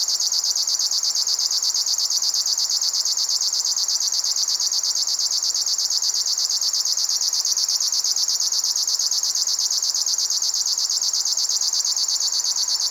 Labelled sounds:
River Warbler (Locustella fluviatilis)
- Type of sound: song